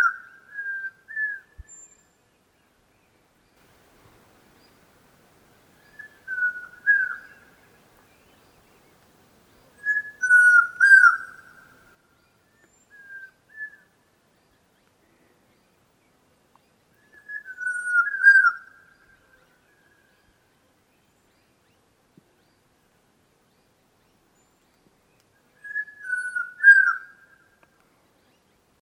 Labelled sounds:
Chestnut-crowned Antpitta (Grallaria ruficapilla)
- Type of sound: song